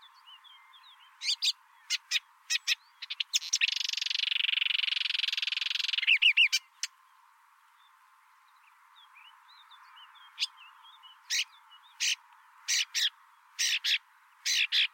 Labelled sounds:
Marsh Warbler (Acrocephalus palustris)
- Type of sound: song